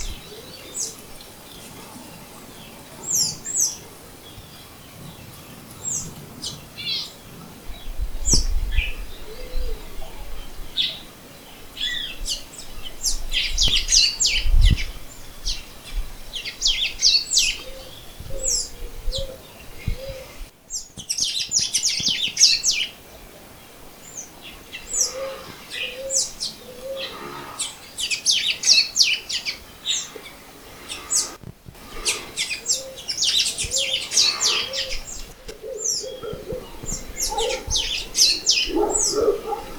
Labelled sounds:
Sayaca Tanager (Thraupis sayaca)
- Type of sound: song